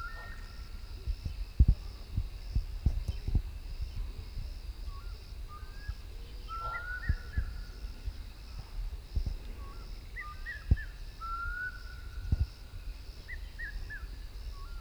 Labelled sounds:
Black Cuckoo (Cuculus clamosus)
- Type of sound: call